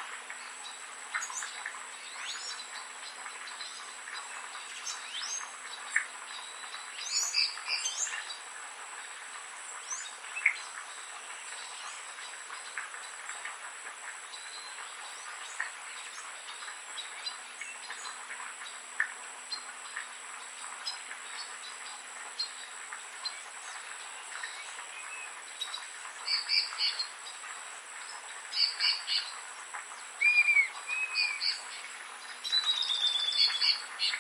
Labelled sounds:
Yellow-crowned Tyrannulet (Tyrannulus elatus)
- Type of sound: song